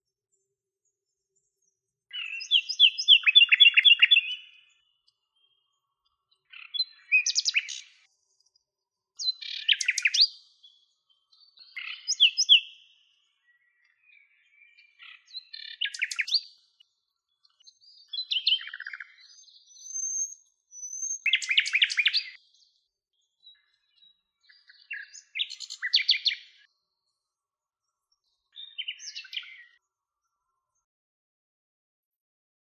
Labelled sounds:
Common Nightingale (Luscinia megarhynchos)
- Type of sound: song